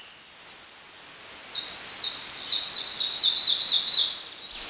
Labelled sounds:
Red-breasted Flycatcher (Ficedula parva)
- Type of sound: song
- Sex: male
- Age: adult
- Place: Söderåsen nationalpark, Klippan Municipality, Skåne län, Sweden
- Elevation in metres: 100
- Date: 2018-05-29 14:16
- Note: HPS